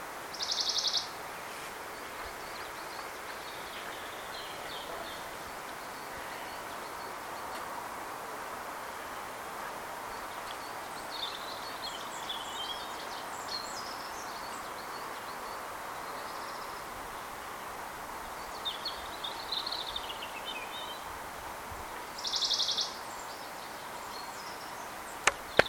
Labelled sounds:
Western Bonelli's Warbler (Phylloscopus bonelli)
- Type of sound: song